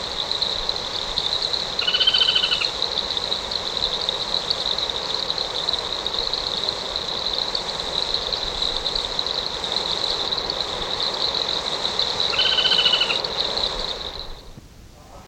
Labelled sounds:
Diademed Tapaculo (Scytalopus schulenbergi)
- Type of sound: call